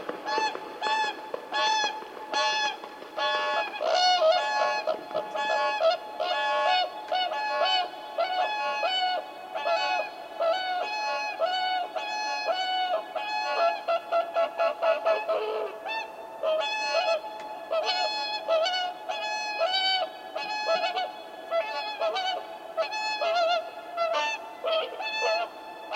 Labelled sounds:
Whooper Swan (Cygnus cygnus)